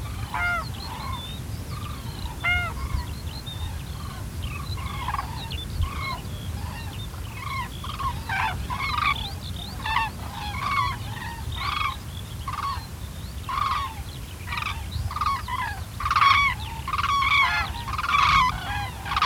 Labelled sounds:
Common Crane (Grus grus)
- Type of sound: call